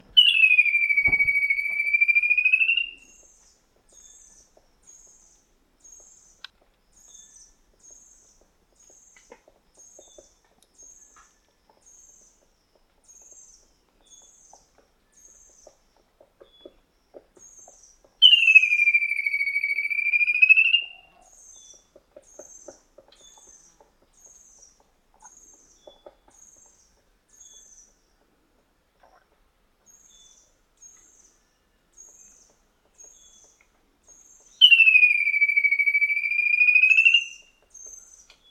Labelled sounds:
Rufous-capped Antthrush (Formicarius colma)
- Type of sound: song
- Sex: male
- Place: Palestina, Baures, Itenez, Beni Department, Bolivia
- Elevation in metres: 170
- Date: 2020-11-05 06:43
- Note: background hammering Red-necked Woodpecker